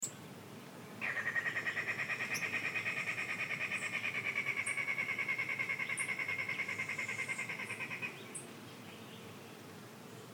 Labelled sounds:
Puerto Rican Lizard Cuckoo (Coccyzus vieilloti)
- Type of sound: call
- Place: Maricao State Forest, Maricao, Puerto Rico
- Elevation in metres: 750
- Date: 2014-03-09 11:39
- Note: Full capture of the long call. Habitat is humid montane forest